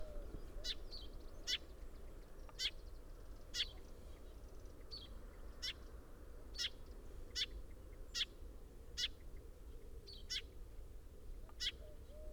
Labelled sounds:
Eurasian Tree Sparrow (Passer montanus)
- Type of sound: call
- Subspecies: montanus
- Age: adult
- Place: Ryedale District, (near Helperthorpe), North Yorkshire, England, United Kingdom
- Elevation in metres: 80
- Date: 2020-08-10 06:57